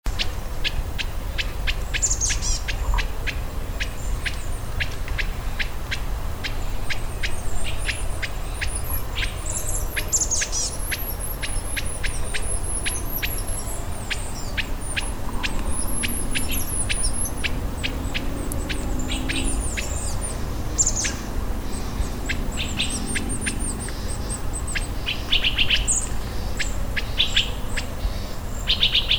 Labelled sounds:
Bewick's Wren (Thryomanes bewickii)
- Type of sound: call
- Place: Rocky Point Bird Observatory, Metchosin, Vancouver Island, BC, Canada
- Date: 2012-08-16 09:57
- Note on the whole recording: 2 BEWR, plus one in background. Recorded on a Marantz PMD661 recorder using a Sennheiser ME66 microphone